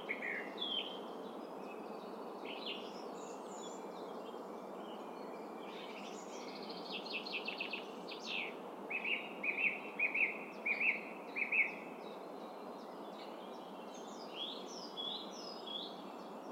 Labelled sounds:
Song Thrush (Turdus philomelos)
- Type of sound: song